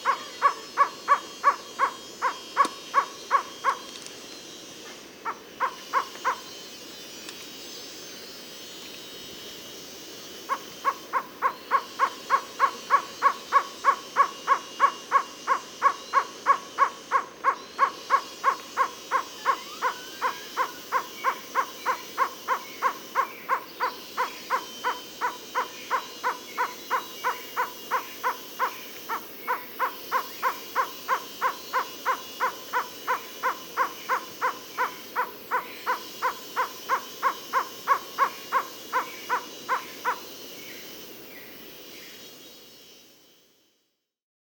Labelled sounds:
Slaty-tailed Trogon (Trogon massena)
- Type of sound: song